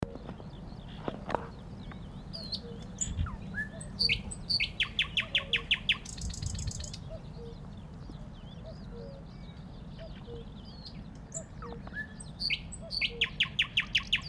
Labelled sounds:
Thrush Nightingale (Luscinia luscinia)
- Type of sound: song
- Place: Mykolaivs'kyi district, Lviv Oblast, Ukraine
- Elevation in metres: 240
- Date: 2019-05-24 10:30